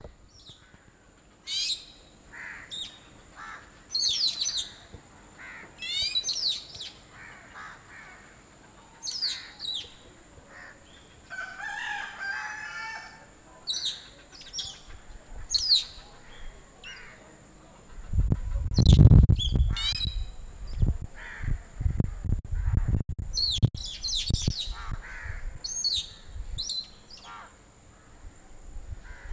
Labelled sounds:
Brown-headed Parrot (Poicephalus cryptoxanthus)
- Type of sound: call
- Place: Wete, Pemba North, Tanzania
- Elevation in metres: 20
- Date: 2012-08-03 17:30